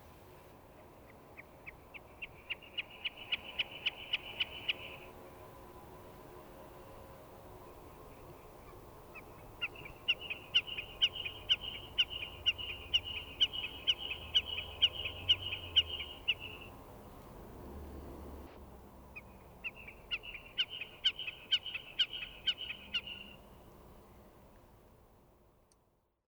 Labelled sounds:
Common Snipe (Gallinago gallinago)
- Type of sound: call